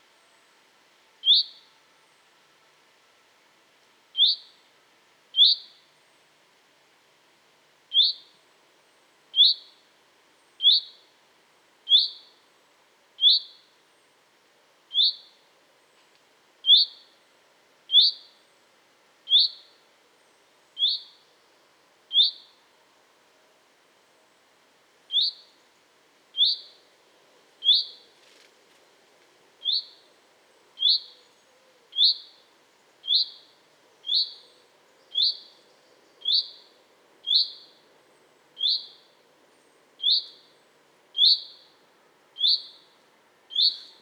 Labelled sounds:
Common Chaffinch (Fringilla coelebs)